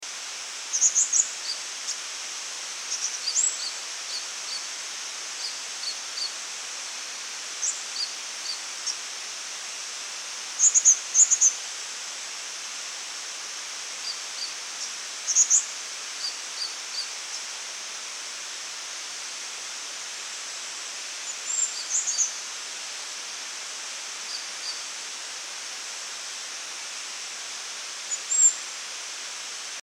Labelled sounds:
Javan Sunbird (Aethopyga mystacalis)
- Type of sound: call
- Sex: male
- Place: Carita, West Java, Indonesia
- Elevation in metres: 240
- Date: 2016-07-22 09:17